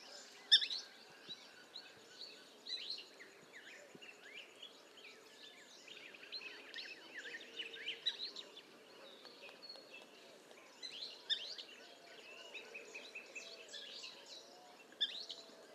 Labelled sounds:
Thick-billed Kingbird (Tyrannus crassirostris)
- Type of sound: call